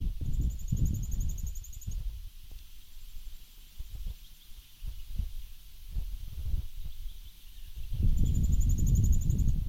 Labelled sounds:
Eurasian Wryneck (Jynx torquilla)
- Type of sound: begging call, call
- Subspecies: torquilla
- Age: juvenile
- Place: Veclauči, Gauja NP, Amata Municipality, Latvia
- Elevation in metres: 40
- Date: 2012-07-04 12:30
- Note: There was windy on that day. Minimum wind reduction has been performed in the record after. Bird was sitting on the pole